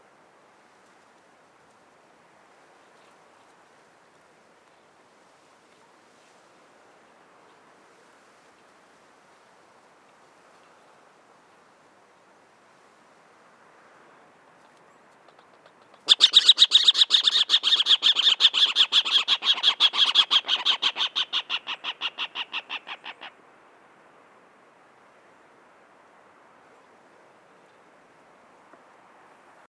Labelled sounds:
Ecuadorian Rail (Rallus aequatorialis)
- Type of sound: song